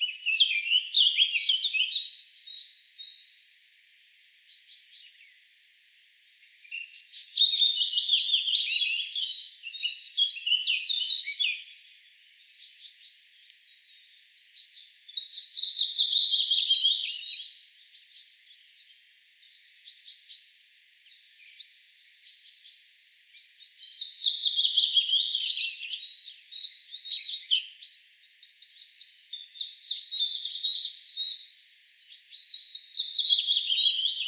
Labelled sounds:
Willow Warbler (Phylloscopus trochilus)
- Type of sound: song